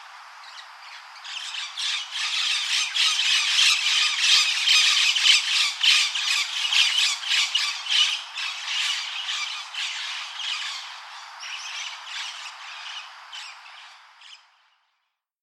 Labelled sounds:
Red-billed Parrot (Pionus sordidus)
- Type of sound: flight call
- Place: Mindo, Pichincha, Ecuador
- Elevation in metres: 1200
- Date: 2015-02-01 16:00
- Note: group flying by